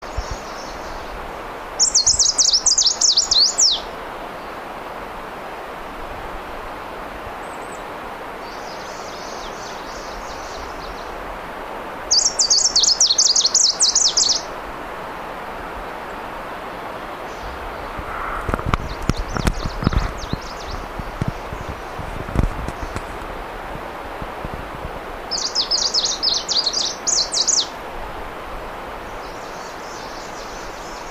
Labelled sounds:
Green Warbler (Phylloscopus nitidus)
- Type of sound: song
- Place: Sivrikaya, İkizdere, Rize Province, Turkey
- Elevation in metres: 2200
- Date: 2013-06-29 15:30